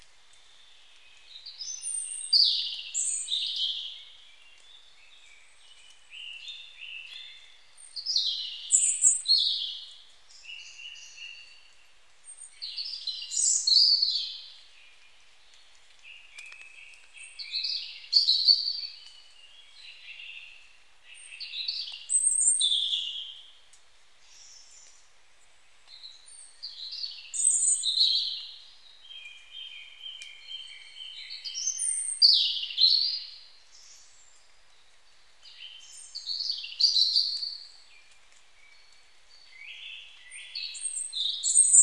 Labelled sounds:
European Robin (Erithacus rubecula)
- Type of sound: song
- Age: adult
- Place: Gmina Lutowiska, Powiat bieszczadzki, Podkarpackie, Poland
- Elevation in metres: 800
- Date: 2020-05-18 8:10
- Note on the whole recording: Automatic record, mixed forest, rain